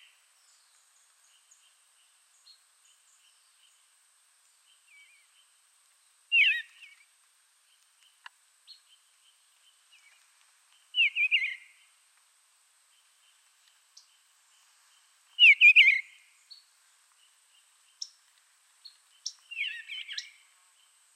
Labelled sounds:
Eastern Bluebird (Sialia sialis)